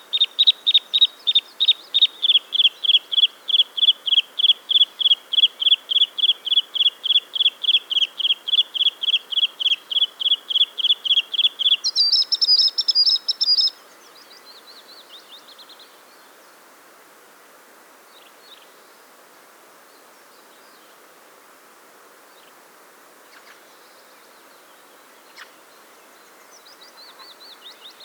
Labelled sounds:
Bluethroat (Luscinia svecica)
- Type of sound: song